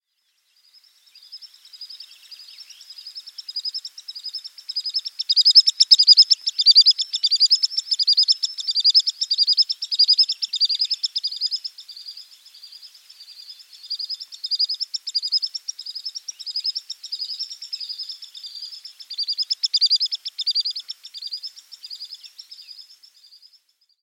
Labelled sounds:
Common Sandpiper (Actitis hypoleucos)
- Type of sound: song
- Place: Rødøy, Nordland, Norway
- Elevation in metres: 0
- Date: 2016-06-14 10:30